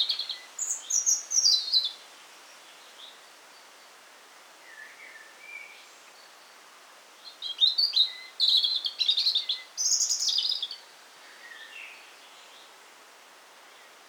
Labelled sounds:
European Robin (Erithacus rubecula)
- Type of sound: song